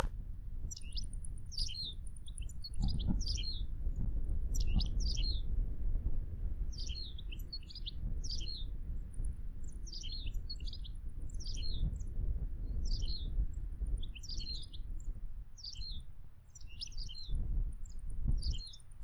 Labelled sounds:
Tawny Pipit (Anthus campestris)
- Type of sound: song
- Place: Cabras, Provincia di Oristano, Sardegna, Italy
- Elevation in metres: 0
- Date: 2016-06-25 14:30